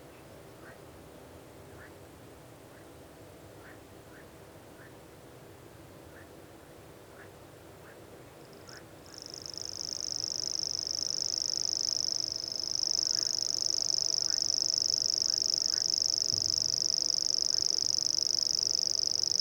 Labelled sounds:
Common Grasshopper Warbler (Locustella naevia)
- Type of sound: song